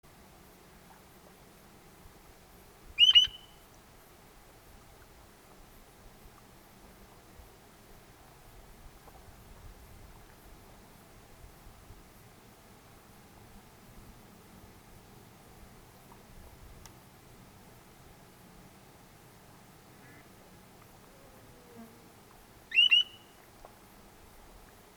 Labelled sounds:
Terek Sandpiper (Xenus cinereus)
- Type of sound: call
- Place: Vorotynsky District, Nizhny Novgorod Oblast, Russian Federation
- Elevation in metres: 60
- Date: 2020-08-03 03:30